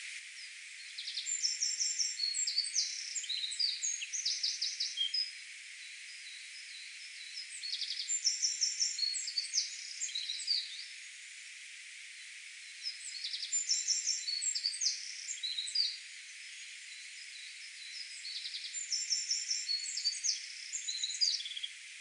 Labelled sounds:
Eurasian Wren (Troglodytes troglodytes)
- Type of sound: song
- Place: Siebentischwald, Augsburg, Bavarian Swabia, Bavaria(katta 1), Germany
- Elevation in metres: 500
- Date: 2016-02-15 07:00
- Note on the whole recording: in mixed forest -- sound was trapped -